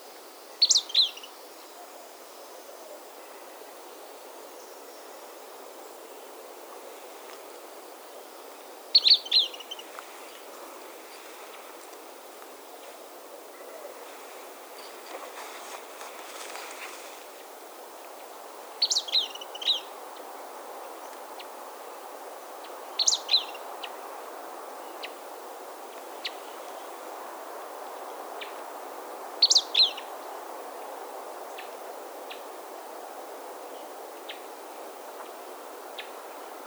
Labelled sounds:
Buff-breasted Flycatcher (Empidonax fulvifrons)